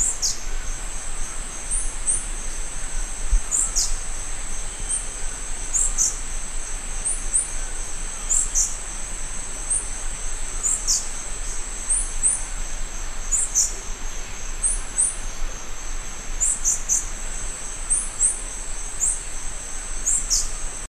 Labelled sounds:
White-shouldered Tanager (Loriotus luctuosus)
- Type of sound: call